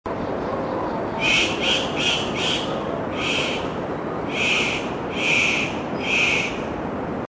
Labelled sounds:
Greater Lophorina (Lophorina superba)
- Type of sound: call
- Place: Lake Habbema trek, Snow Mountains, Papua, Indonesia
- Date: 2002-06-14 09:00